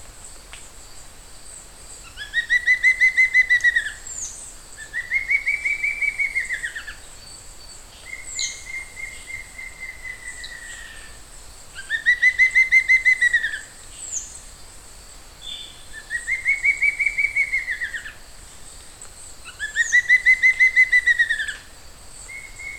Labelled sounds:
Spot-breasted Antvireo (Dysithamnus stictothorax)
- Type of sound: song